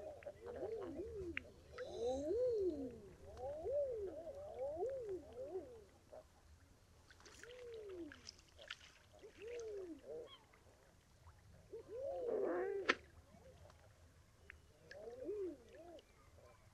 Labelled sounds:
Common Eider (Somateria mollissima)